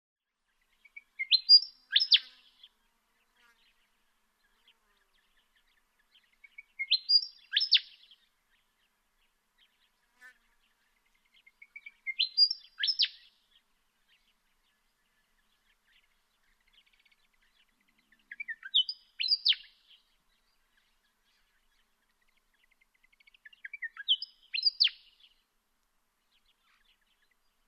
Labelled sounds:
Willie Wagtail (Rhipidura leucophrys)
- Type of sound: song
- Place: Old Calder Highway, Hattah, Victoria, Australia
- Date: 2023-10-19 08:00